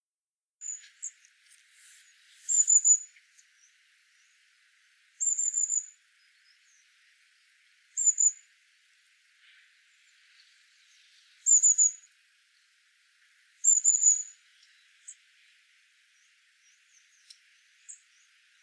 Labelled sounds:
Long-tailed Tit (Aegithalos caudatus)
- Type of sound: call
- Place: Amsterdam, Amsterdam, Noord-Holland, Netherlands
- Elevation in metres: 0
- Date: 2013-10-08 12:30